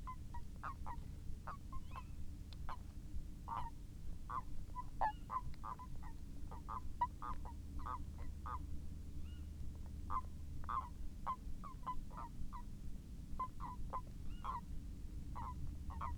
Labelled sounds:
Common Toad (Bufo bufo)
- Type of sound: advertisement call